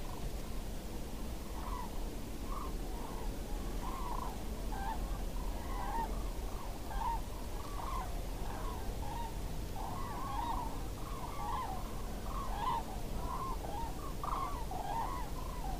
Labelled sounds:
Common Crane (Grus grus)
- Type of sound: flight call